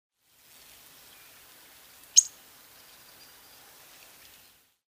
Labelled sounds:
Nashville Warbler (Leiothlypis ruficapilla)
- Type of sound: flight call
- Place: Otay Mountain, near Dulzura, San Diego County, California, United States
- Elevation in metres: 1000
- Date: 2020-04-14 09:27
- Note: "pink" call, made in flight